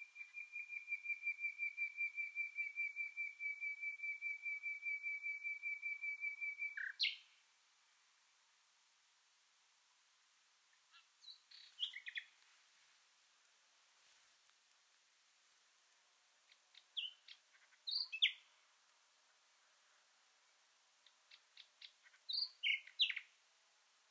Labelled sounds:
Common Nightingale (Luscinia megarhynchos)
- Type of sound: song